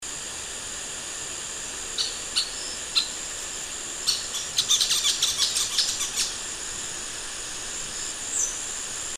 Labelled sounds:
Streaked Flycatcher (Myiodynastes maculatus)
- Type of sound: song
- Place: Quebrada la Honda, zona 1, Ibagué, Tolima, Colombia
- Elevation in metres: 850
- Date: 2017-07-20 15:56